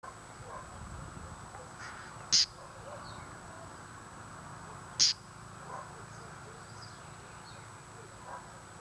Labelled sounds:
White-banded Mockingbird (Mimus triurus)
- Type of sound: call
- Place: near Dunas, área de proteção ambiental, Las Acácias - Pelotas, Rio Grande do Sul, Brazil
- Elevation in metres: 0
- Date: 2008-08-10 08:05
- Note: a lone individual